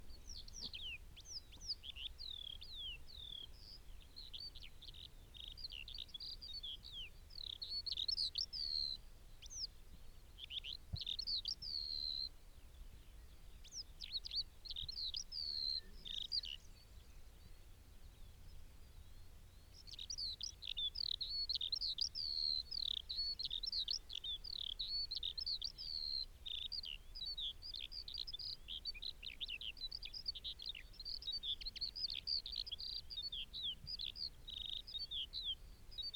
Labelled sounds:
Eurasian Skylark (Alauda arvensis)
- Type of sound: song
- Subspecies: arvensis
- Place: Ryedale District (near West Lutton), North Yorkshire, England, United Kingdom
- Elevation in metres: 110
- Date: 2021-06-24 06:08